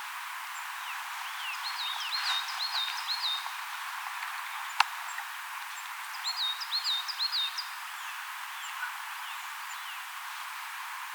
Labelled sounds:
Coal Tit (Periparus ater)
- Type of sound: song